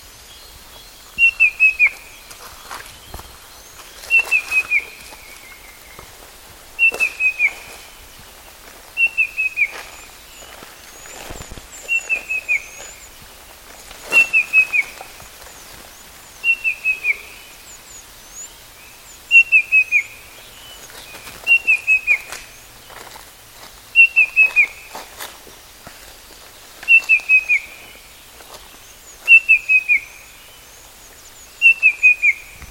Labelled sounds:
Banded Bay Cuckoo (Cacomantis sonneratii)
- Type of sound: song
- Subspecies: sonneratii
- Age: adult
- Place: Tmat Boey, Preah Vihear Province, Cambodia
- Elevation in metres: 70
- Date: 2016-03-25 09:00